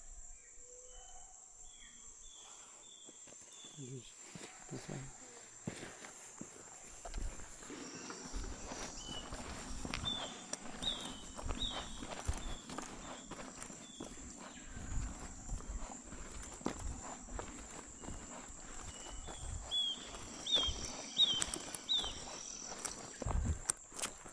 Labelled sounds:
Grey-crowned Flatbill (Tolmomyias poliocephalus)
- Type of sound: song
- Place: Close to Ramal do Pau Rosa, Manaus, Amazonas, Brazil
- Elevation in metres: 100
- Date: 2020-12-23 08:00